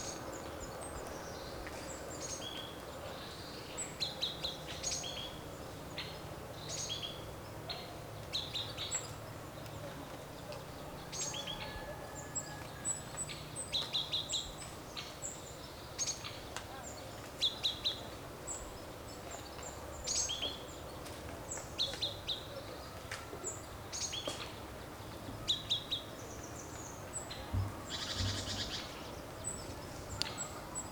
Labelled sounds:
Great Tit (Parus major)
- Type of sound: alarm call